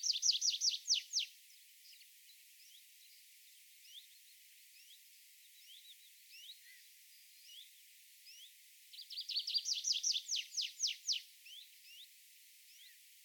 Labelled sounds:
Tree Pipit (Anthus trivialis)